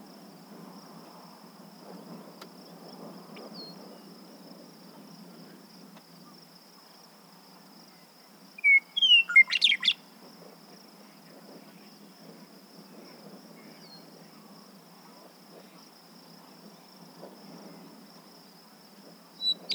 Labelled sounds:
Western Meadowlark (Sturnella neglecta)
- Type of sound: song